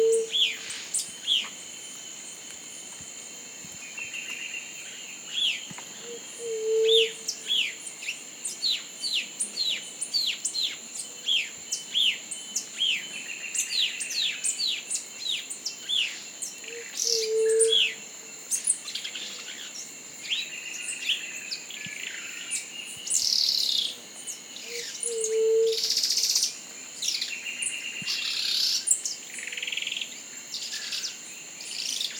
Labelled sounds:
Thick-billed Euphonia (Euphonia laniirostris)
- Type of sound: song
- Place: Rio Claro, Doradal, Antioquia, Colombia
- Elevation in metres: 400
- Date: 2018-07-14 10:00